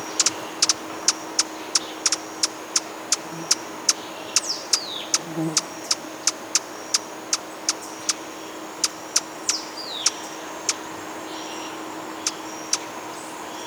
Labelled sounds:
Bronze-tailed Plumeleteer (Chalybura urochrysia)
- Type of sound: call, flight call
- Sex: male
- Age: adult
- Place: Teleférico, Rain Forest, Pococí, Limón Province, Costa Rica
- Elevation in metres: 420
- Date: 2024-02-04 07:30